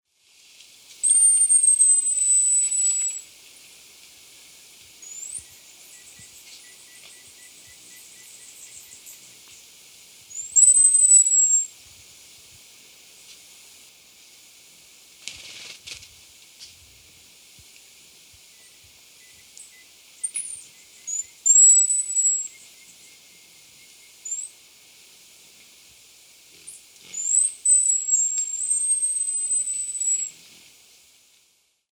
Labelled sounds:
Barred Fruiteater (Pipreola arcuata)
- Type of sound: call, song
- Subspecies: arcuata
- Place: Pichincha: Quito-Nono road, Ecuador
- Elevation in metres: 3200